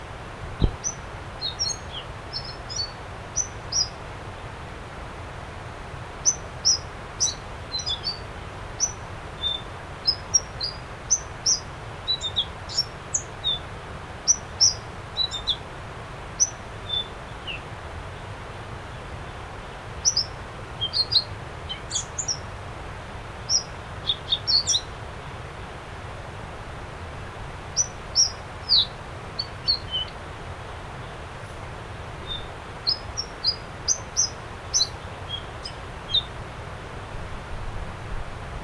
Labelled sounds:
White-tailed Crested Flycatcher (Elminia albonotata)
- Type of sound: song
- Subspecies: albonotata
- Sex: male
- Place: Castle Lodge Mount Kenya, Kenya
- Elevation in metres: 2100
- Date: 2023-04-03 16:30